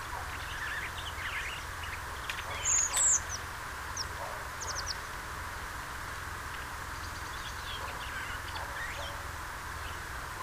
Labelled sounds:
Redwing (Turdus iliacus)
- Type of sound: subsong